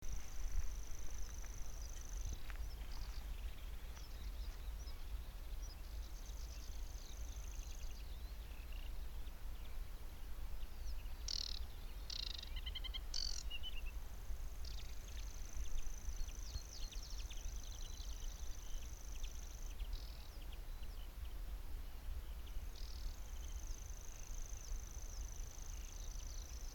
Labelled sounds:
Aquatic Warbler (Acrocephalus paludicola)
- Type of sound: song
- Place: Šilutės seniūnija, Šilutės rajono savivaldybė, Klaipėdos apskritis, Lithuania
- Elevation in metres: 0
- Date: 2019-06-30 17:00
- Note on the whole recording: Wet meadows with Carex spp. and Phalaris arundinacea, others bird's species : A. schoenobaenus, Emberiza schoeniclus, Crex crex, Locustella luscinoides